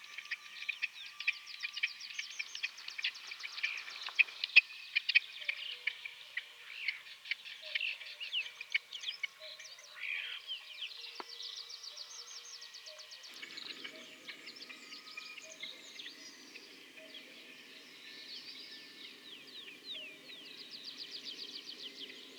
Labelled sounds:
Rock Partridge (Alectoris graeca)
- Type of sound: subsong